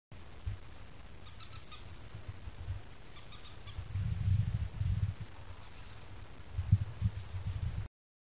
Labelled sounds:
Common Moorhen (Gallinula chloropus)
- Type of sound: flight call
- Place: Saint-André-sur-Sèvre, Deux-Sevres, Poitou-Charentes, France
- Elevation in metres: 170
- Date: 2013-05-04 00:00